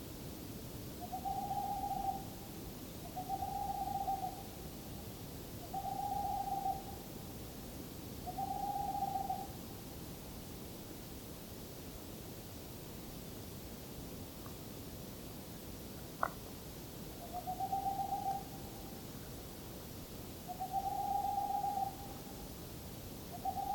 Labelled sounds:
Boreal Owl (Aegolius funereus)
- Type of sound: song